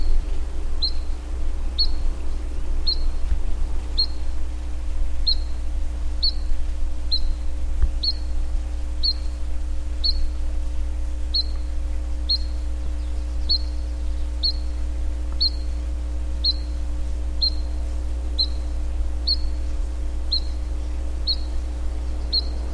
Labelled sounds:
Orange-banded Flycatcher (Nephelomyias lintoni)
- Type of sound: song
- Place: Reserva Tapichalaca, Valladolid, Zamora-Chinchipe, Ecuador
- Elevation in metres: 2500
- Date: 2014-02-16 07:00